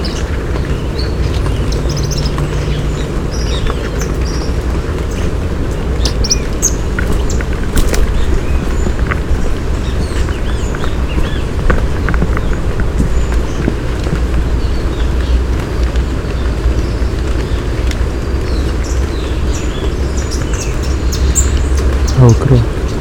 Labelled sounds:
Scaly-breasted Hummingbird (Phaeochroa cuvierii)
- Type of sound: song